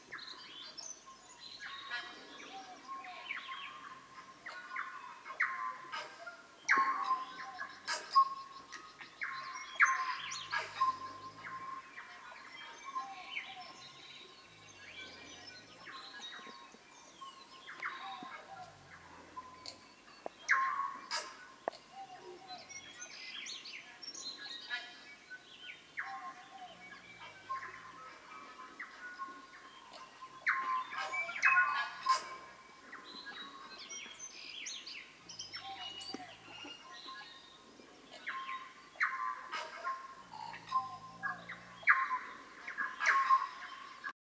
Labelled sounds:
Tui (Prosthemadera novaeseelandiae)
- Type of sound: dawn song